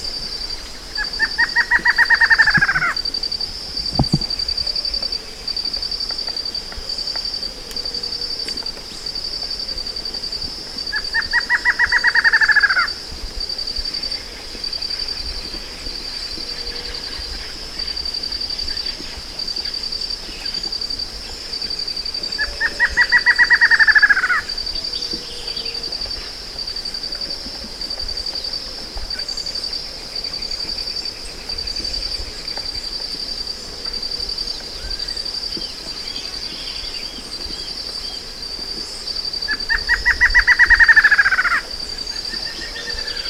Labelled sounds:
Chestnut-backed Antshrike (Thamnophilus palliatus)
- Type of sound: song
- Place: Angra dos Reis, Angra dos Reis, Rio de Janeiro, Brazil
- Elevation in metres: 20
- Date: 2016-12-20 07:30